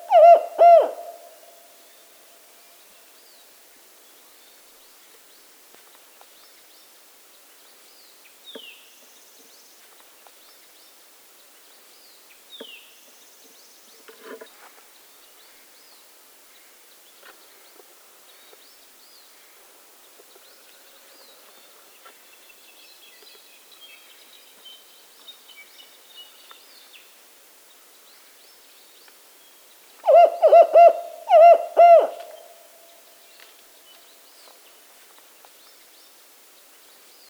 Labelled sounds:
Fulvous Owl (Strix fulvescens)
- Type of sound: song